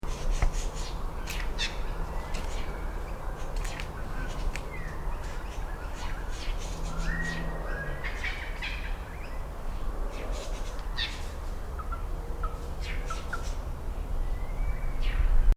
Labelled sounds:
Eastern Whipbird (Psophodes olivaceus)
- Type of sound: call
- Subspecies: olivaceus
- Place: Garigal National Park, NSW, Australia
- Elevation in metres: 100